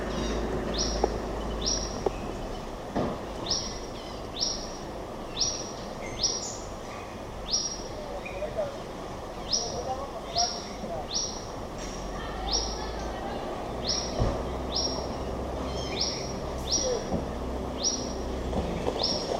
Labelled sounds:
Principe Sunbird (Anabathmis hartlaubii)
- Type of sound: call
- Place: Bom Bom, Príncipe, Sao Tome
- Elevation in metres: 20
- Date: 2018-01-18 17:00
- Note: Calling along the approach road to the Bom Bom Resort